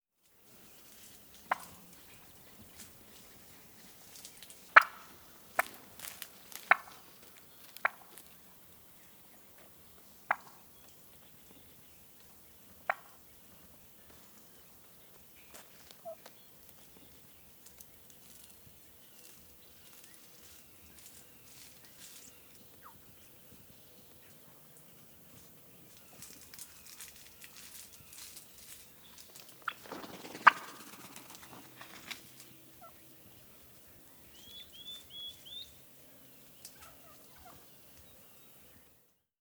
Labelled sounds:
Wild Turkey (Meleagris gallopavo)
- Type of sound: call
- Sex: female
- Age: juvenile
- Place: Corral Canyon Trail, Campo, San Diego County, California, United States
- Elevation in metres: 950
- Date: 2023-06-30 06:14
- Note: mother in flock calling to its single chick, a few other calls from mother & chick